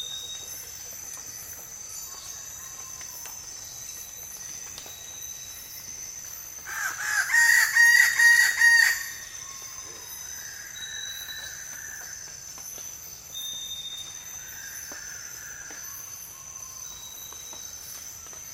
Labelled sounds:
Standardwing (Semioptera wallacii)
- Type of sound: song